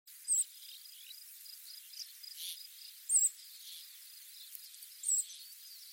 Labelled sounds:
Eurasian Hoopoe (Upupa epops)
- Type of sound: flight call
- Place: Pivot Fields, Dubai, United Arab Emirates
- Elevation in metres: 30
- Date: 2013-02-15